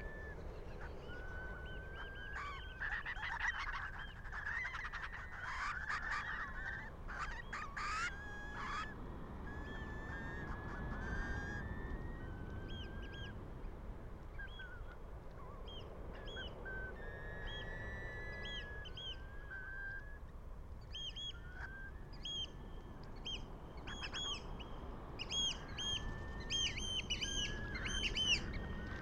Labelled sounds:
Eurasian Whimbrel (Numenius phaeopus)
- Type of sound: call